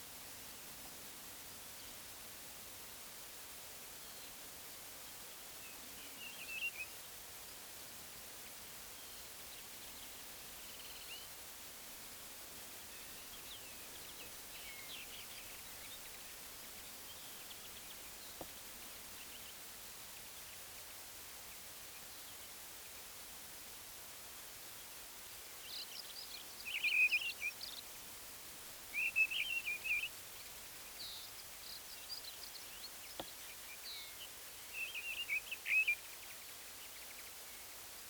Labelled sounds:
Mistle Thrush (Turdus viscivorus)
- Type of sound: song